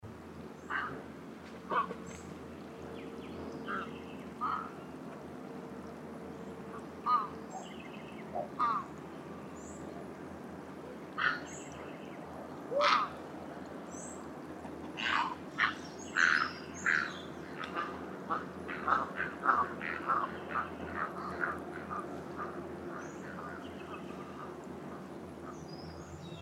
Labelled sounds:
Yellow-crowned Night Heron (Nyctanassa violacea)
- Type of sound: call
- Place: Rio Campininha, Itanhaém, São Paulo, Brazil
- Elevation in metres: 0
- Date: 2016-09-29 09:00
- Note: Birds in a small breeding colony, mangrove